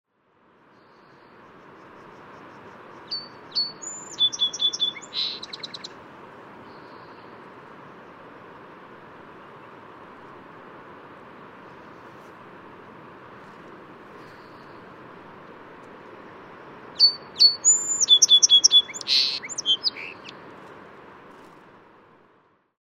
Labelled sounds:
Song Sparrow (Melospiza melodia)
- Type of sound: song
- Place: Oceanside, Tillamook, Tillamook County, Oregon, United States
- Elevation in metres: 160
- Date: 2013-06-04 10:36
- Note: Bird singing in mid strata of a well wooded garden with rich undergrowth in coastal forest setting. Warm and calm day. Low frequencies filtered to reduce the roar of the nearby sea. Recording equipment: Telinga pro 7 Dat mic, Sound devices 702